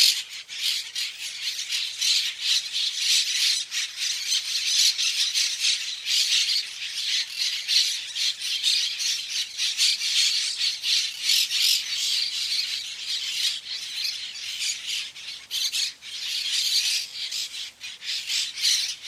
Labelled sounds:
Monk Parakeet (Myiopsitta monachus)
- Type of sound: call